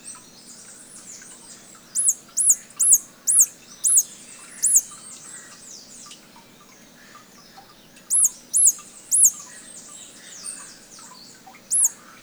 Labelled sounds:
Plain-bellied Emerald (Chrysuronia leucogaster)
- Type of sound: canto